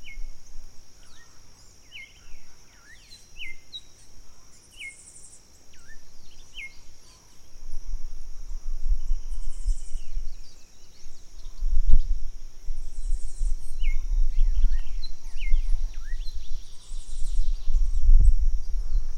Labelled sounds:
Black-striped Sparrow (Arremonops conirostris)
- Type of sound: song